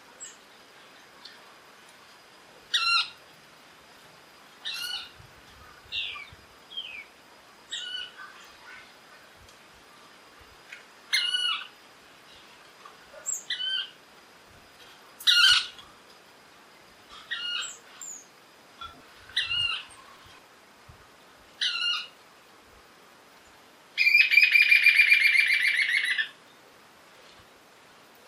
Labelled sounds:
Narrow-billed Woodcreeper (Lepidocolaptes angustirostris)